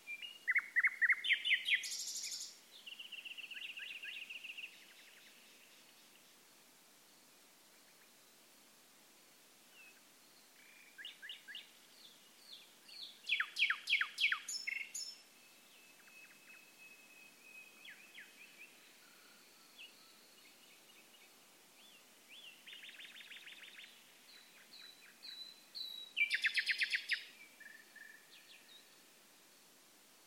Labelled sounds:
Common Nightingale (Luscinia megarhynchos)
- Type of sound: song